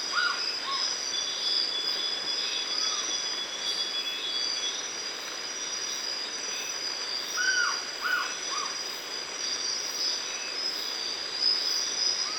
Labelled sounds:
Moluccan Owlet-nightjar (Aegotheles crinifrons)
- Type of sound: song